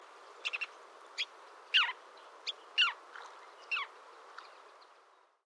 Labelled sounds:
Ruddy Turnstone (Arenaria interpres)
- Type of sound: call
- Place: La Faute-sur-Mer, Vendée, Pays de la Loire, France
- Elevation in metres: 0
- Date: 2020-09-16 12:00